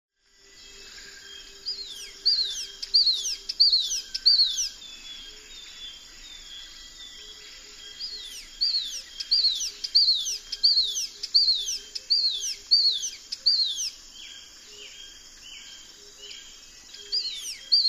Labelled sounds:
Dusky Crested Flycatcher (Elminia nigromitrata)
- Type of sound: song
- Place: Mabira forest, Uganda
- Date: 2022-06-13 08:30
- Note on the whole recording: Presumably this species. All slaty grey with rather prominent crest. Song and subsong